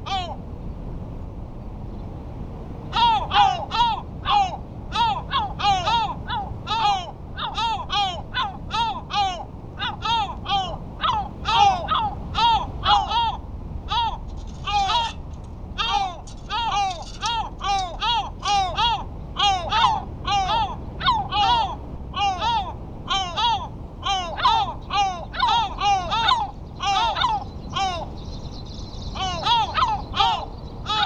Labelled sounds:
Yellow-legged Gull (Larus michahellis)
- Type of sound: call